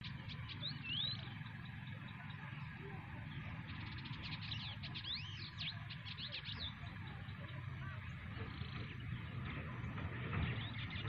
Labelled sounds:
Village Indigobird (Vidua chalybeata)
- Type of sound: song
- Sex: male
- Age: adult
- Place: Mandegee farm, oloitoktok, Kenya
- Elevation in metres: 1500
- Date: 2022-01-23 18:12
- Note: on top of a tree on edges of cultivations